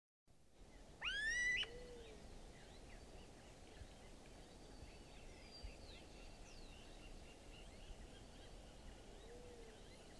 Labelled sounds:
Tolima Dove (Leptotila conoveri)
- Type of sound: song
- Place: Toche, Cajamarca, Tolima, Colombia
- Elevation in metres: 2000
- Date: 1998-07-20 10:30
- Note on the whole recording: Recording made from the Toche 'village'. Was imposible to me do better cuts because I had prohibit cross de town line. Sorry guys... bird not seen... Too alarm voice of Crotophaga ani